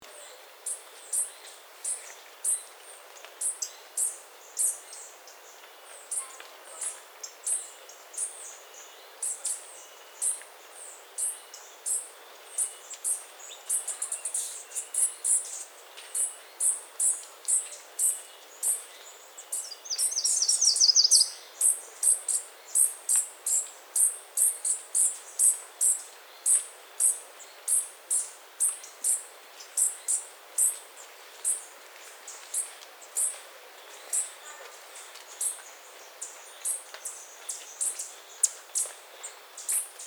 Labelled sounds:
Three-striped Warbler (Basileuterus tristriatus)
- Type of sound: call
- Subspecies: daedalus
- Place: El 18, Valle del Cauca, Colombia
- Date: 2008-07-17 10:40
- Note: calls from a juvenile bird following a pair of adults